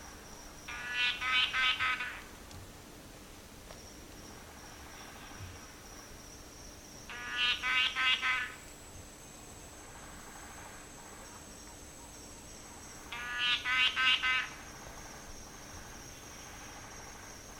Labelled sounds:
Saffron-crested Tyrant-Manakin (Neopelma chrysocephalum)